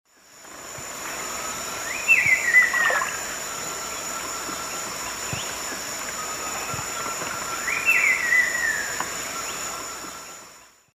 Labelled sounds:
Slate-colored Grosbeak (Saltator grossus)
- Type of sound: song
- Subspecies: grossus
- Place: Pastaza: Kapawi area, left bank Río Pastaza, Ecuador
- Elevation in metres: 250